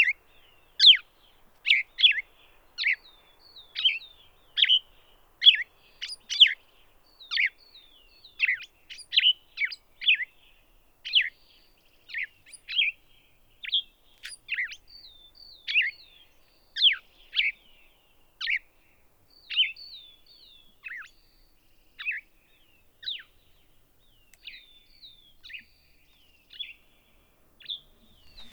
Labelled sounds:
Grey Vireo (Vireo vicinior)
- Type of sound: song